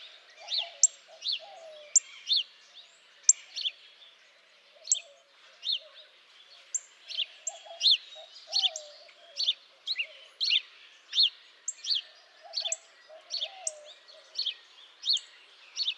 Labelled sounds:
Northern Cardinal (Cardinalis cardinalis)